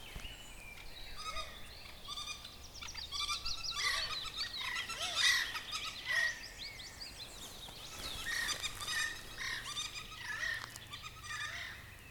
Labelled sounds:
Eurasian Jay (Garrulus glandarius)
- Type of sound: call, flight call
- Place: Tønder, Tønder Municipality, Region of Southern Denmark, Denmark
- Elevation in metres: 20
- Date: 2022-04-18 10:00